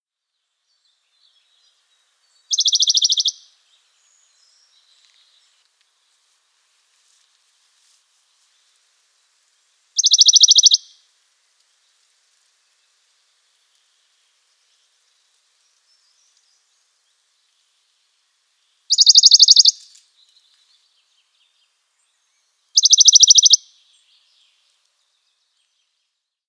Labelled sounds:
Western Bonelli's Warbler (Phylloscopus bonelli)
- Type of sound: song
- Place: Uddel, Apeldoorn, Gelderland, Netherlands
- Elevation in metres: 40
- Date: 2021-05-17 19:26